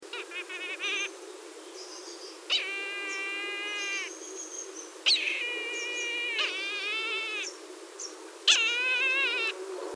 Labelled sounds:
Brahminy Kite (Haliastur indus)
- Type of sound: call, song
- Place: Aldona, North Goa, Goa, India
- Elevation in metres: 0
- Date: 2013-12-10 10:23